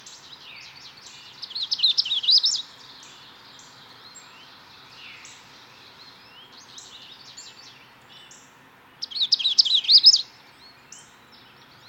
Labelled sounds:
Magnolia Warbler (Setophaga magnolia)
- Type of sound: song
- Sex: male
- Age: adult
- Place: Cow Path Lane, Hollis, Hillsborough County, New Hampshire, United States
- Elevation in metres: 90
- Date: 2021-05-13 05:30